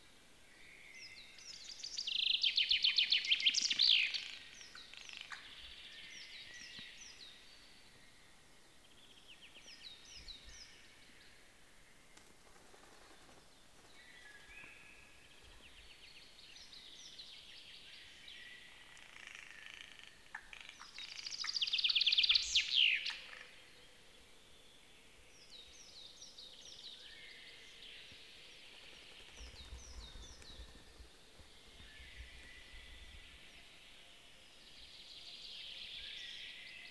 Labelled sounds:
Spotted Nutcracker (Nucifraga caryocatactes)